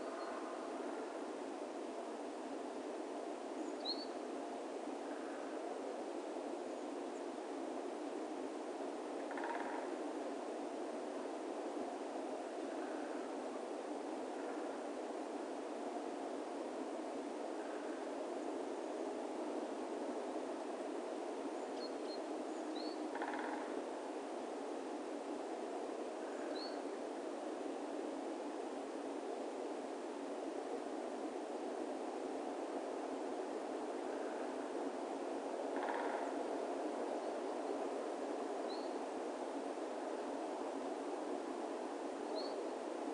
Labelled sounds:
Great Tit (Parus major)
- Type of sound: song